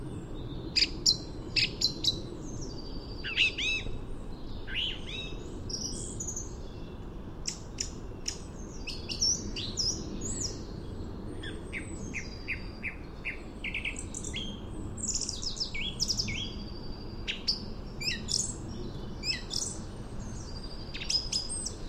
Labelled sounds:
Song Thrush (Turdus philomelos)
- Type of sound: song
- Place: Valle du gesvres entre pont de forges et Pont de la Verriere, La Chapelle-sur-Erdre, Loire-Atlantique, Pays de la Loire, France
- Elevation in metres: 10
- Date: 2016-01-10 09:30